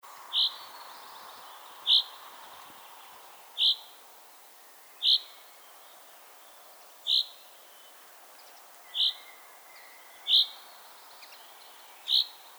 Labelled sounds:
Common Chaffinch (Fringilla coelebs)
- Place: Uckermark (near Templin), Brandenburg, Germany
- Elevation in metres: 60
- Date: 2020-09-01 12:30
- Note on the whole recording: It's very common, but after scanning through a lot of common birds I couldn't find this call! What am I missing? Thanks for the help!